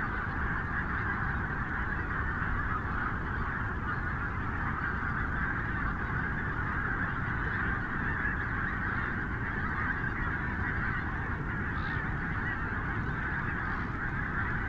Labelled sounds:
Pink-footed Goose (Anser brachyrhynchus)